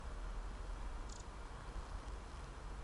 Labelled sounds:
Eurasian Wren (Troglodytes troglodytes)
- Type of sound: call
- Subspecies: troglodytes
- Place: Gmina Kęty (near Kęty), Powiat oświęcimski, Małopolskie, Poland
- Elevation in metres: 280
- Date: 2022-01-14 12:10